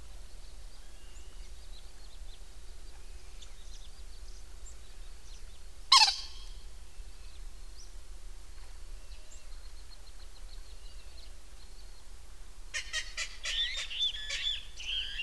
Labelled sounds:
Common Moorhen (Gallinula chloropus)
- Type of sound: call